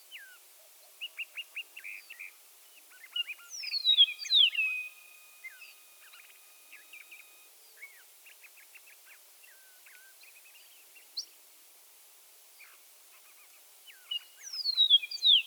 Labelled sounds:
Eastern Meadowlark (Sturnella magna)
- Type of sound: song